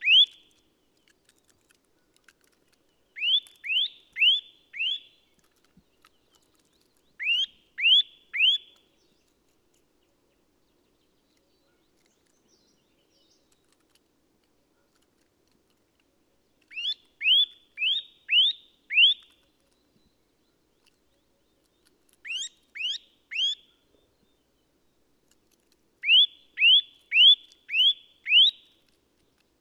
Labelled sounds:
Eurasian Nuthatch (Sitta europaea)
- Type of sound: call